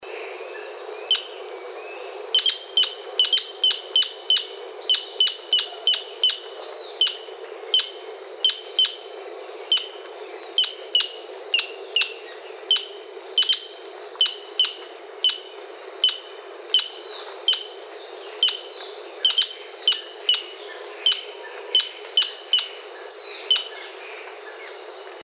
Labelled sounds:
Blue-necked Jacamar (Galbula cyanicollis)
- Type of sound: call
- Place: Parauapebas, Para, Brazil
- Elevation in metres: 280
- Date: 2012-02-06 08:30